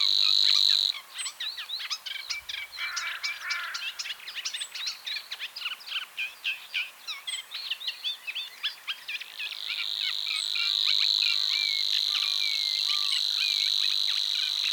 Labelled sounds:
Savi's Warbler (Locustella luscinioides)
- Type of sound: song